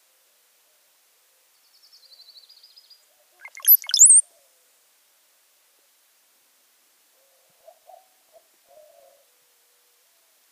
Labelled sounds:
Brown-headed Cowbird (Molothrus ater)
- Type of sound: song